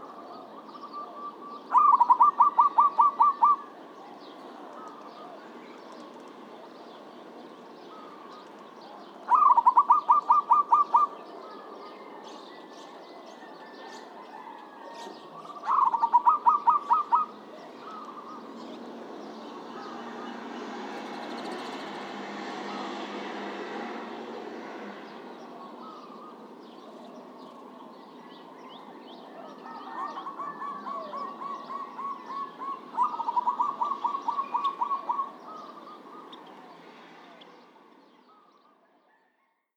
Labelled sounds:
Zebra Dove (Geopelia striata)